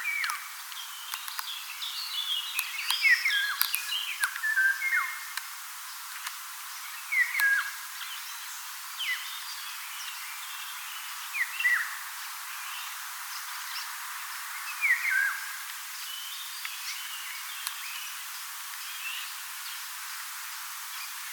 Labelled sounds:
Eurasian Golden Oriole (Oriolus oriolus)
- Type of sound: song